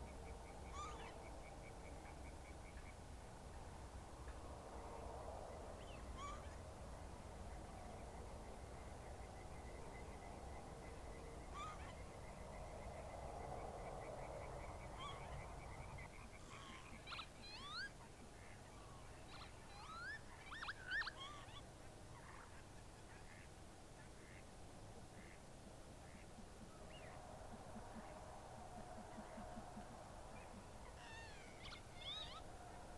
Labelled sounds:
Northern Lapwing (Vanellus vanellus)